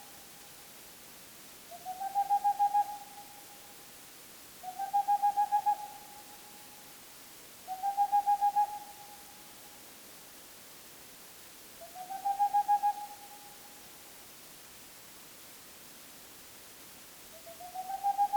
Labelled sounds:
Boreal Owl (Aegolius funereus)
- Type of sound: song